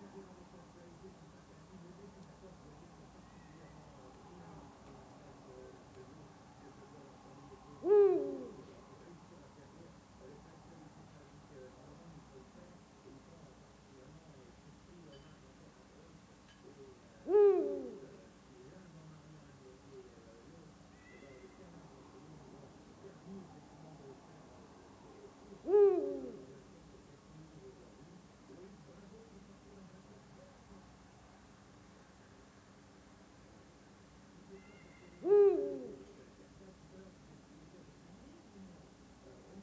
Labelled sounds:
Eurasian Eagle-Owl (Bubo bubo)
- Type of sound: song